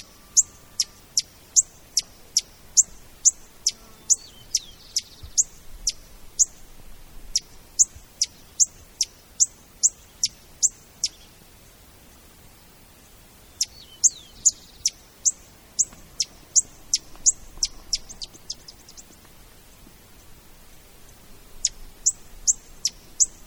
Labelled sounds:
White-vented Violetear (Colibri serrirostris)
- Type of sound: song